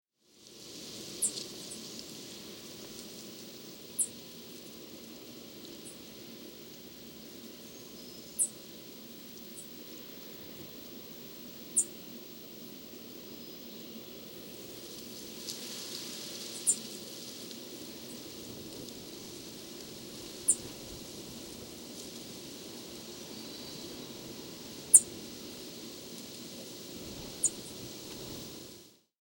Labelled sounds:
Volcano Junco (Junco vulcani)
- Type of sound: call
- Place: Cerro de la Muerte summit, San José, Costa Rica
- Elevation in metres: 3400
- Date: 2010-03-19 10:00